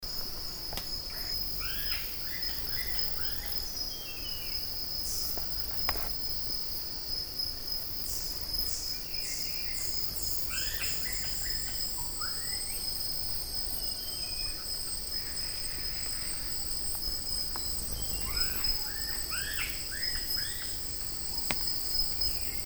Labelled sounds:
Banggai Crow (Corvus unicolor)
- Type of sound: call, song
- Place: Kokolomboi site 1 above village, Indonesia
- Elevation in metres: 650
- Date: 2011-06-28 06:15
- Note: small group not far from village. same birds as on XC95688